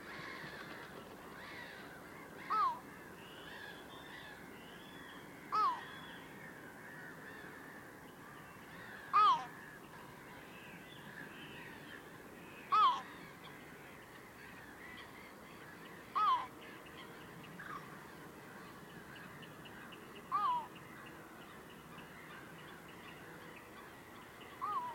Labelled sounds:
Eurasian Bittern (Botaurus stellaris)
- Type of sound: flight call
- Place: Hensies, Hainaut, Région wallonne, Belgium
- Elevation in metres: 20
- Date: 2015-04-06 21:00
- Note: I imitated the fhight call,, the bittern came flying in my direction. Telinga PRO 5 PIP